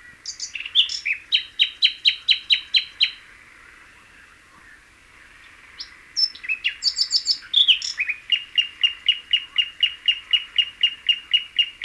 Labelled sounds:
Common Nightingale (Luscinia megarhynchos)
- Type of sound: song